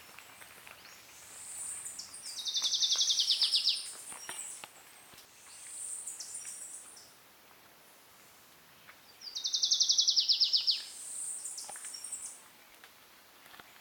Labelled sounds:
Adelaide's Warbler (Setophaga adelaidae)
- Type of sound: call